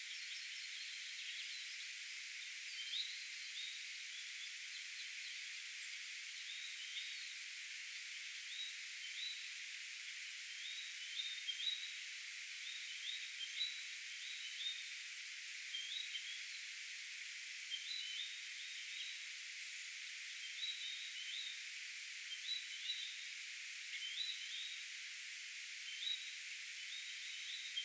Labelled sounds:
Eurasian Siskin (Spinus spinus)
- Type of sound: call